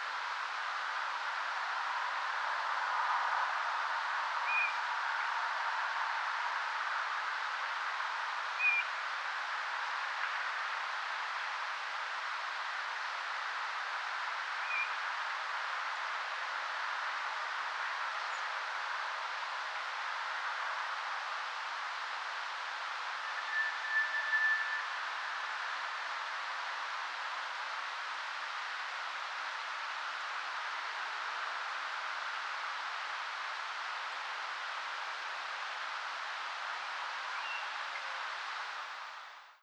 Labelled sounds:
European Golden Plover (Pluvialis apricaria)
- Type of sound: nocturnal flight call